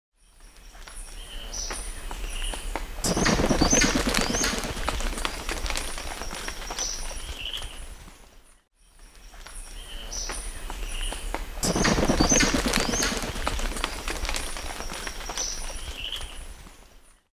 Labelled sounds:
Sickle-winged Guan (Chamaepetes goudotii)
- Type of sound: alarm call
- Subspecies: fagani
- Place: Esmeraldas: San Vicente Alto, Cordillera de Lachas, Cotacachi-Cayapas Ecological Reserve, Ecuador
- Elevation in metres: 1750
- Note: Moore et al. 2013: Bird Sounds of Ecuador DVD Flushed bird. Looped once